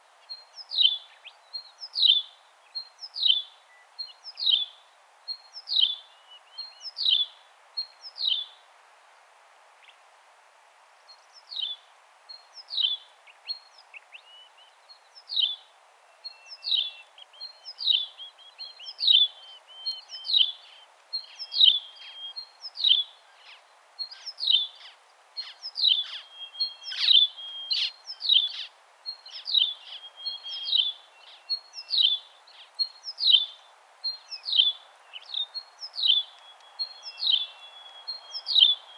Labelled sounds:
Chirruping Wedgebill (Psophodes cristatus)
- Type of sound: song